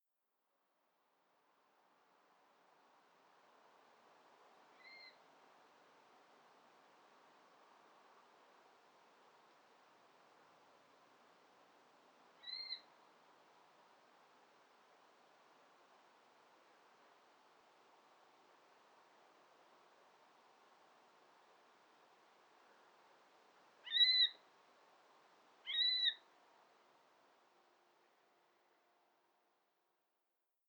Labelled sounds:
Little Grebe (Tachybaptus ruficollis)
- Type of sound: flight call
- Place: Arnhem, Arnhem, Gelderland, Netherlands
- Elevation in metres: 10
- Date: 2017-06-28 23:43